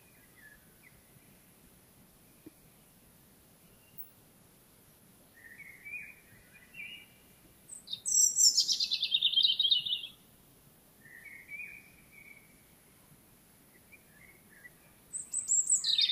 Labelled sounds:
European Robin (Erithacus rubecula)
- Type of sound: song